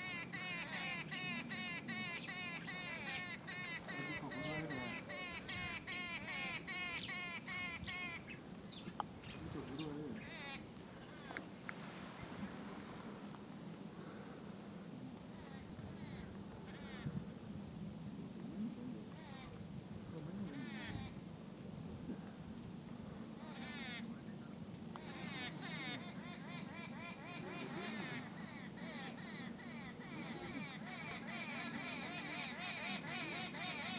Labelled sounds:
Large Grey Babbler (Argya malcolmi)
- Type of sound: call